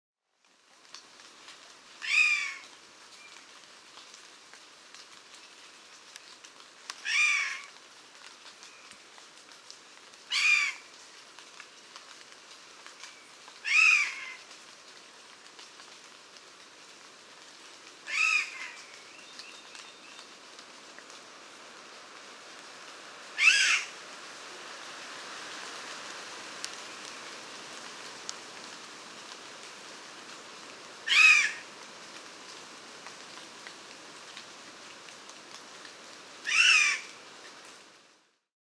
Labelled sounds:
Lidth's Jay (Garrulus lidthi)
- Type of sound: call
- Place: Amami National forest, north part of Amami, Japan
- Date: 2015-05-31 5:30